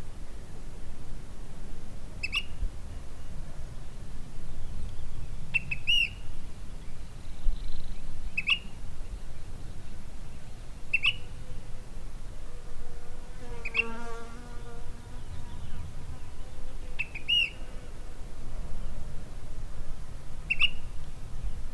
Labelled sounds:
Ash-throated Flycatcher (Myiarchus cinerascens)
- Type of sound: song